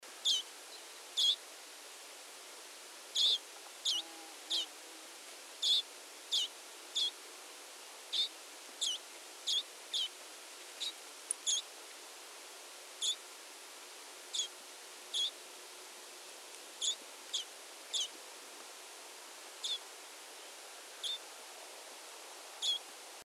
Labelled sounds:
Common Linnet (Linaria cannabina)
- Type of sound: call
- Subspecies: cannabina
- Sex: male
- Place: Portland Bill, nr Lighthouse, Dorset, England, United Kingdom
- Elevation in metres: 10
- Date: 2020-08-13 08:32